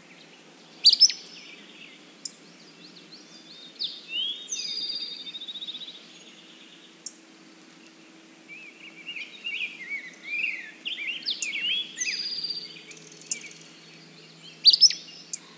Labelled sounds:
Acadian Flycatcher (Empidonax virescens)
- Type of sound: song